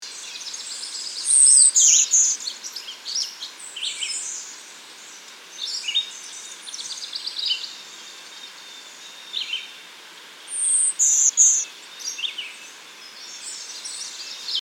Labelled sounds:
Golden-winged Warbler (Vermivora chrysoptera)
- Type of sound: song
- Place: Forestville/Mystery Cave State Park, Fillmore County, Minnesota, United States
- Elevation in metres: 380
- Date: 2015-05-09 06:30
- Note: A couple songs from a migrant actively foraging in a mixed-species flock along the trail